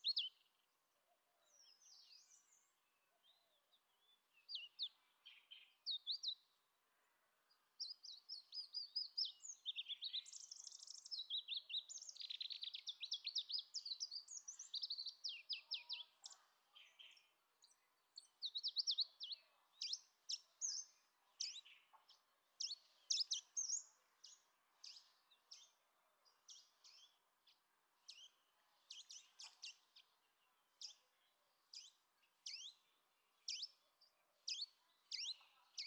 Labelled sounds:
Yellow-browed Warbler (Phylloscopus inornatus)
- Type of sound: song